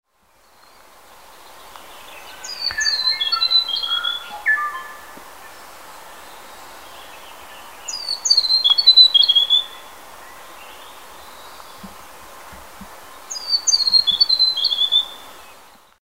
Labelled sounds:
Tomtit (Petroica macrocephala)
- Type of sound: call
- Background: Tui (Prosthemadera novaeseelandiae)
- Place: Dillmanstown, Westland District, West Coast, New Zealand
- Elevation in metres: 140
- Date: 2016-12-13 10:50
- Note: Bird singing in forest somewhere along the road... Recording Equipment: Sennheiser ME 67, Sounddevices 702